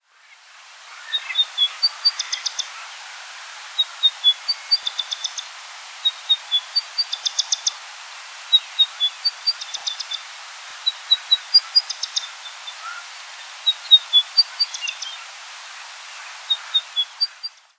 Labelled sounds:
Cloud Cisticola (Cisticola textrix)
- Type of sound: flight call
- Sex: male
- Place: City of Matlosana, Southern DC, North West, South Africa
- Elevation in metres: 1400
- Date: 2019-12-11 07:30
- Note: Calling from high circling flight